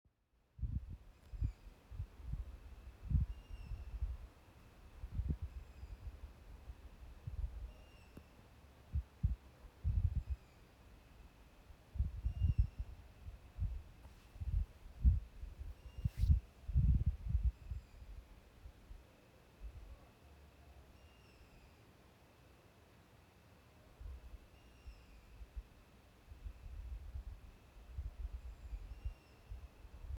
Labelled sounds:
Long-eared Owl (Asio otus)
- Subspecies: canariensis
- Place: Tenerife (near Vilaflor), Santa Cruz de Tenerife, Canarias, Spain
- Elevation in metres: 1500
- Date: 2021-08-04 20:30